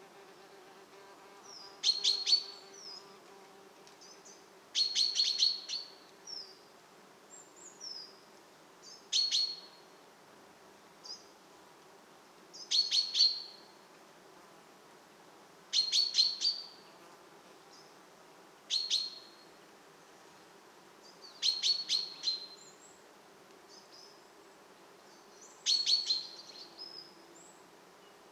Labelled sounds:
Common Chaffinch (Fringilla coelebs)
- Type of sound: call